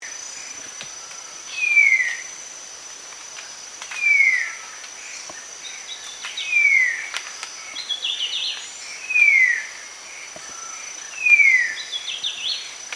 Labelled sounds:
Slaty-capped Shrike-Vireo (Vireolanius leucotis)
- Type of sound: song
- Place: Cristalino Jungle Lodge, Alta Floresta, Mato Grosso, Brazil
- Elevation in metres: 260
- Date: 2018-10-14 07:30
- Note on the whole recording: About 70ft away with mixed flock in canopy of terra firme. Extended version of XC438539 to include and highlight more of the Slaty-capped Shrike-Vireo